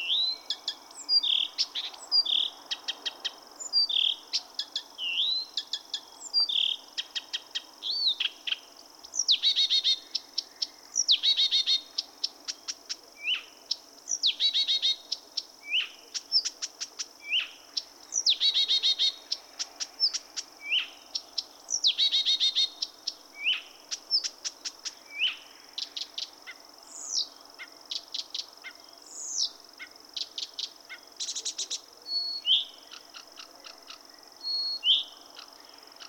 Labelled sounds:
Blyth's Reed Warbler (Acrocephalus dumetorum)